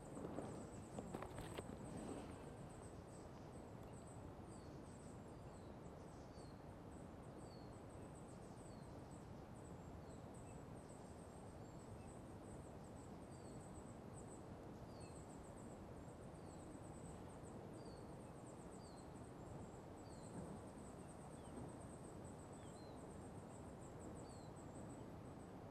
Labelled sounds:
Goldcrest (Regulus regulus)
- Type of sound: call
- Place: Osmoloda, Rozhnyativs'kyi district, Ivano-Frankivsk Oblast, Ukraine
- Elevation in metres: 1200
- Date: 2023-08-26 12:00